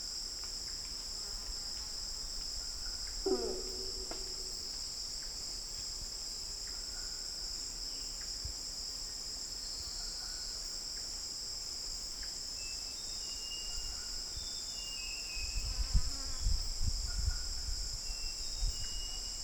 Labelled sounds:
Papuan Eagle (Harpyopsis novaeguineae)
- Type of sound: call
- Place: FakFak Mountains, Papua, Indonesia
- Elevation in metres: 600
- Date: 2013-09-05 13:00